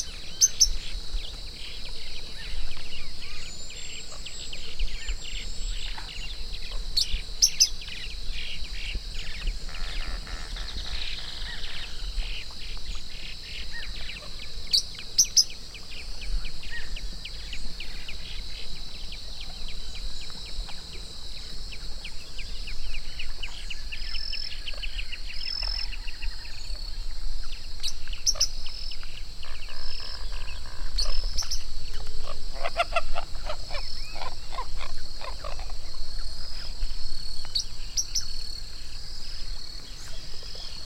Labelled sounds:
Yellow-lored Tody-Flycatcher (Todirostrum poliocephalum)
- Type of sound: call